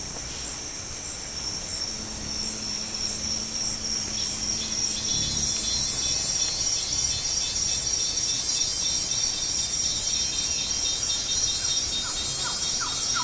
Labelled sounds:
Green-backed Trogon (Trogon viridis)